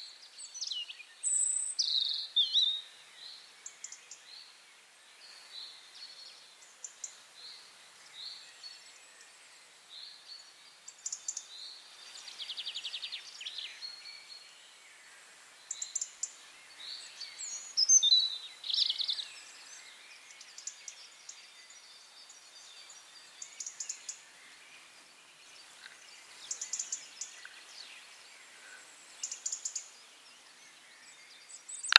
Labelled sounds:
European Robin (Erithacus rubecula)
- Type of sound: song